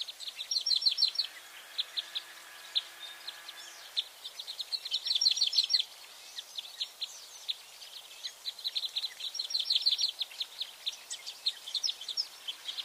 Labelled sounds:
Red Crossbill (Loxia curvirostra)